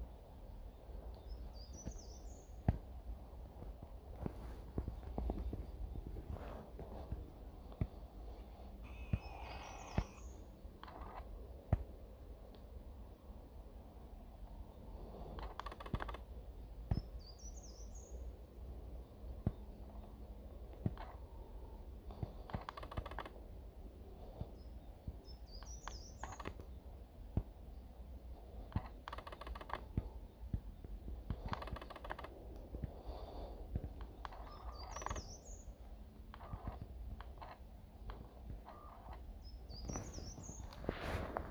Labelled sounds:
Short-toed Treecreeper (Certhia brachydactyla)